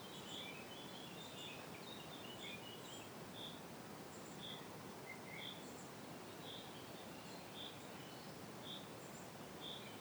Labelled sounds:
Spotted Flycatcher (Muscicapa striata)